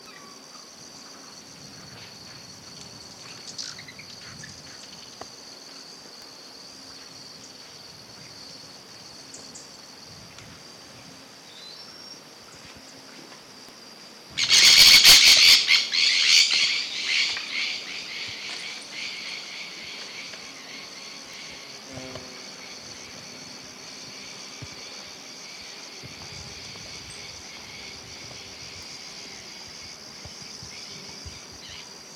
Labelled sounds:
Fiery-shouldered Parakeet (Pyrrhura egregia)
- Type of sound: call
- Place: Upper escalera, Bolivar, Venezuela
- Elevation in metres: 1000
- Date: 2002-07-27 07:00
- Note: ID certainty 100%. (Archiv. tape 154 side A track 16 seq. A)